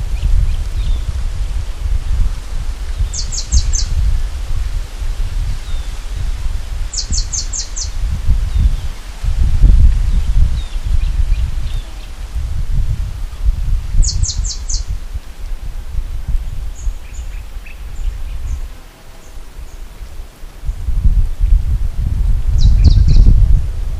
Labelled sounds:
Rote Myzomela (Myzomela irianawidodoae)
- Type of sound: song